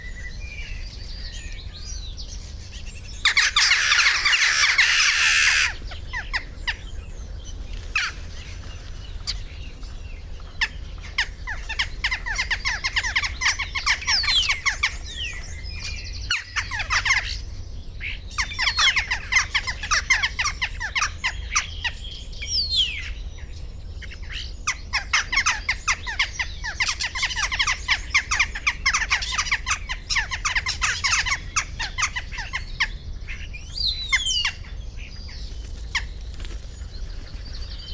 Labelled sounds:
Western Jackdaw (Coloeus monedula)
- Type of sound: alarm call, call
- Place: Ireland (near Buttevant), Cork, County Cork, Ireland
- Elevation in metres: 90
- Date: 2021-03-31 09:00
- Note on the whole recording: In response to a passing raptor